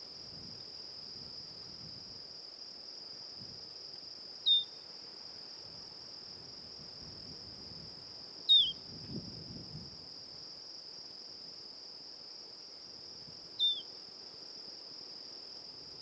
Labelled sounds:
Tropeiro Seedeater (Sporophila beltoni)